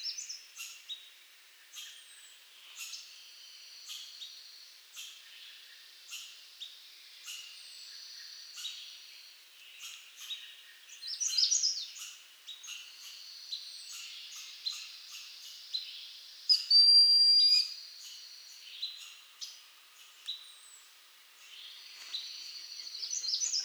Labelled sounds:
Broad-winged Hawk (Buteo platypterus)
- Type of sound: call